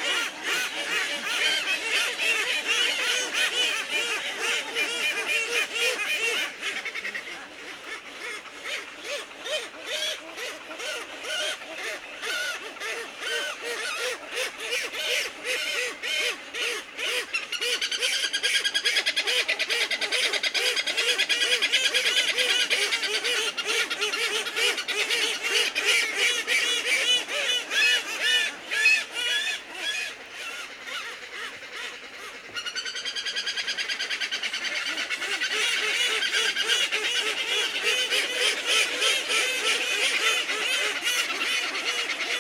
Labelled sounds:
Westland Petrel (Procellaria westlandica)